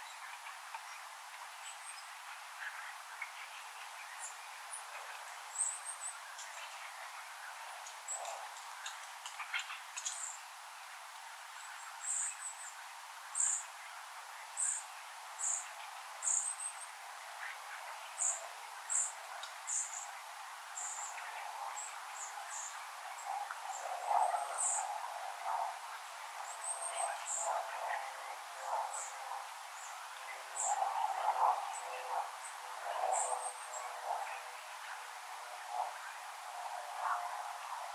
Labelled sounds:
Goldcrest (Regulus regulus)
- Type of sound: call